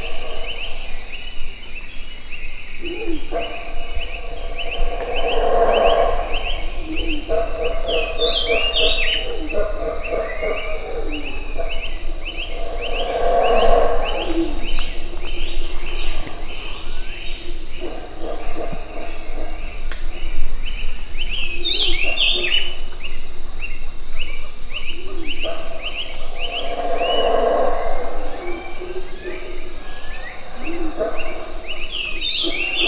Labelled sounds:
Spot-breasted Wren (Pheugopedius maculipectus)
- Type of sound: song